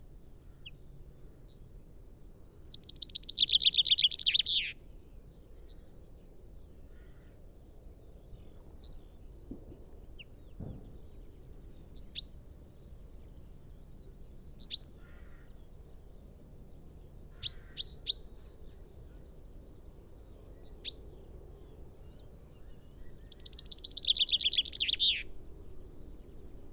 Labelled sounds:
Common Chaffinch (Fringilla coelebs)
- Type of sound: song
- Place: Ryedale District (near West Heslerton), North Yorkshire, England, United Kingdom
- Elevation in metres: 170
- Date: 2017-03-22 07:03